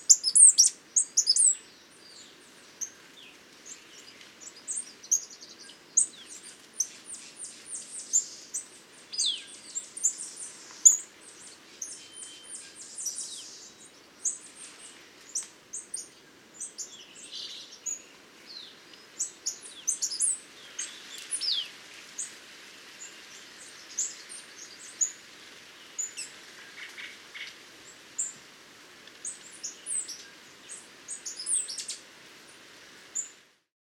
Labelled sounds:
Sooty-capped Bush Tanager (Chlorospingus pileatus)
- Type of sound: call